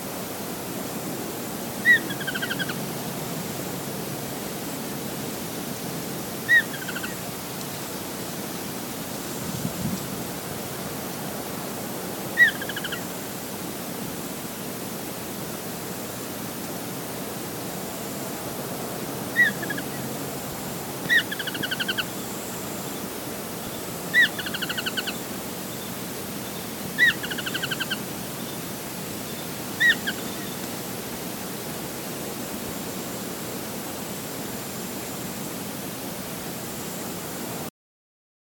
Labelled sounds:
Northern White-fringed Antwren (Formicivora intermedia)